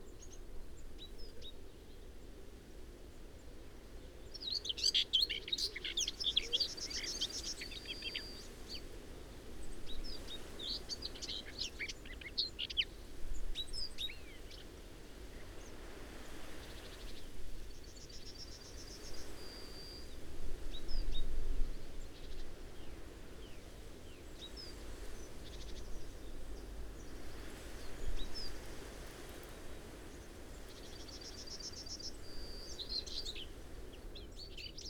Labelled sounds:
Common Whitethroat (Curruca communis)